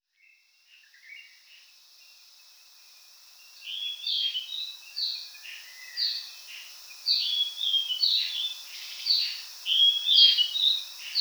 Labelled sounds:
Forest Robin (Stiphrornis erythrothorax)
- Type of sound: song
- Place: Gola Rainforest NP, Sierra Leone
- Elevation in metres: 280
- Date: 2023-02-05 08:01